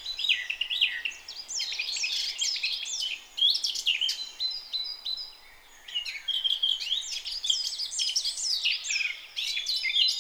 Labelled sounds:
Eurasian Blackcap (Sylvia atricapilla)
- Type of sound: song